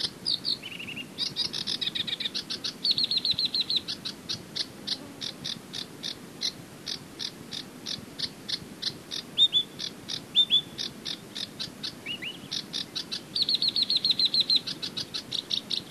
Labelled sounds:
Sedge Warbler (Acrocephalus schoenobaenus)
- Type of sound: song